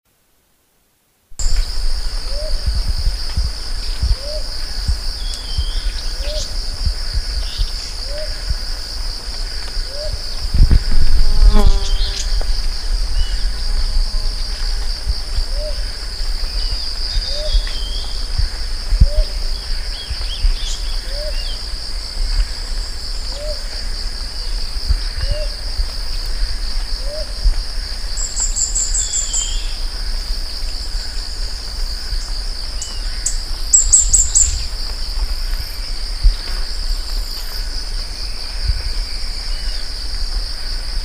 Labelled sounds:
Philippine Cuckoo-Dove (Macropygia tenuirostris)
- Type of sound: song
- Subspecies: borneensis
- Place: Sarawak, unspecified location, Malaysia